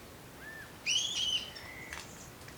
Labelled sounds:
Water Rail (Rallus aquaticus)
- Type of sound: call
- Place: Santo Estêvão, Tavira, Faro, Portugal
- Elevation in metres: 10
- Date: 2019-11-08 17:24